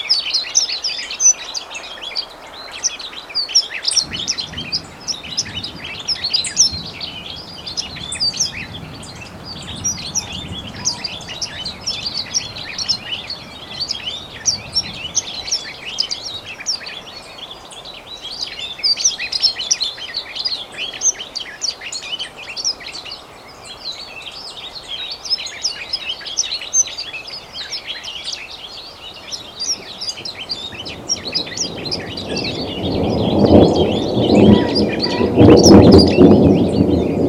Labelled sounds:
Rustic Bunting (Emberiza rustica)
- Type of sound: song